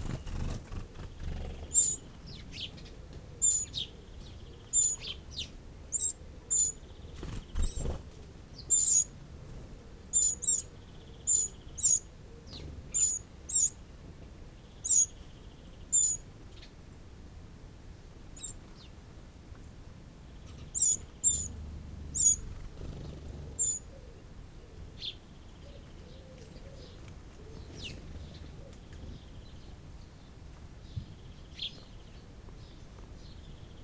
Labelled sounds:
Eurasian Wren (Troglodytes troglodytes)
- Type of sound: call